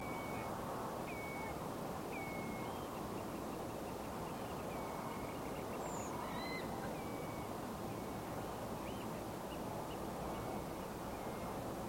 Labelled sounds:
Water Rail (Rallus aquaticus)
- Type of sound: call, nocturnal flight call
- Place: Driel, Overbetuwe, Gelderland, Netherlands
- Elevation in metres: 10
- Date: 2017-03-14 01:00